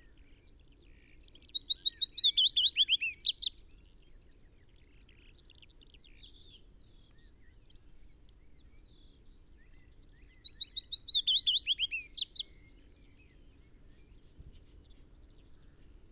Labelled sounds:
Willow Warbler (Phylloscopus trochilus)
- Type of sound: song